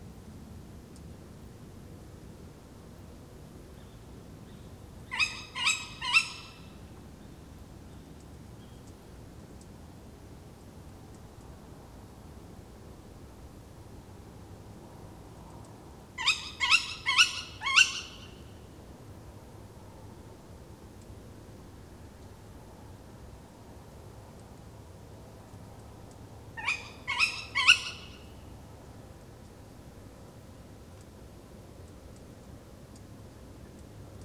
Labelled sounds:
Tawny Owl (Strix aluco)
- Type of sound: call
- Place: Arrondissement de la Rochelle (near Saint-Xandre), Charente-Maritime, Nouvelle-Aquitaine, France
- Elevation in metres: 20
- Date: 2023-10-02 3:15